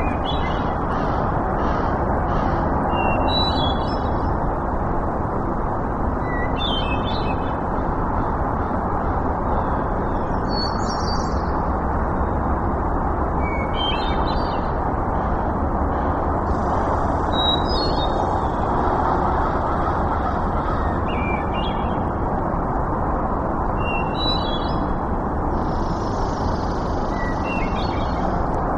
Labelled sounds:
Hermit Thrush (Catharus guttatus)
- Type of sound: song